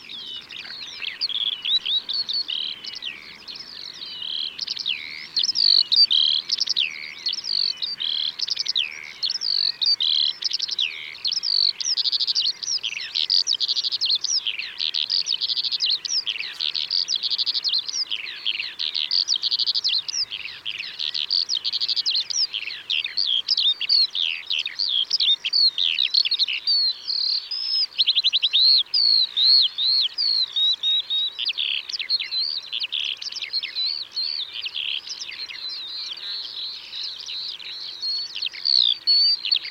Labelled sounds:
Eurasian Skylark (Alauda arvensis)
- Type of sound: song